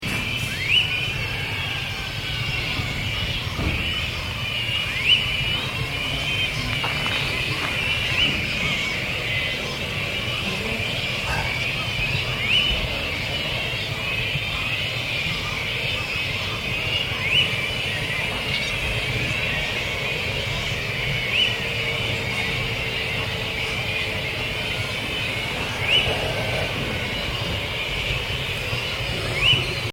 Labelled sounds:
Blue-faced Honeyeater (Entomyzon cyanotis)
- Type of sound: call
- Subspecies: albipennis
- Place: Pine Creek, Northern Territory, Australia
- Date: 2023-08-14 05:52
- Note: Species Identity confirmed by Luke Paterson, NT Bird Specialists, as the dawn chorus was building. These honeyeaters were being identified as White-quilled Honeyeater (Entomyzon albipennis), split from Blue-faced Honeyeater according to the latest Birdlife Australia Working List